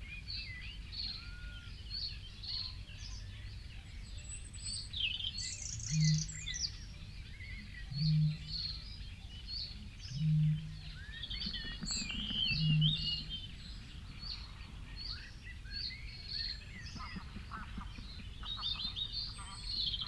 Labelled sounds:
Eurasian Bittern (Botaurus stellaris)
- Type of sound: song